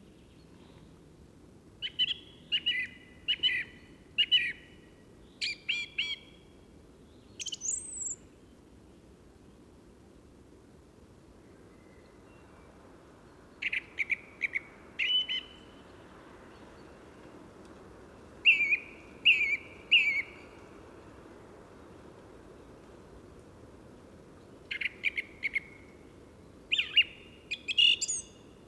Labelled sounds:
Song Thrush (Turdus philomelos)
- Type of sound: song